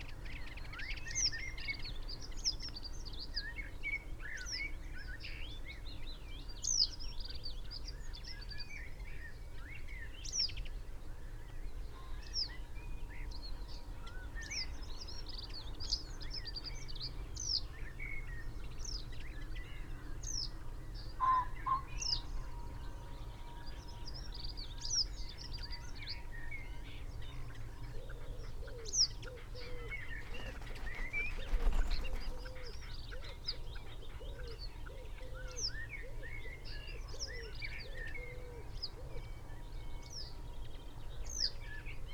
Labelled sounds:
Western Yellow Wagtail (Motacilla flava)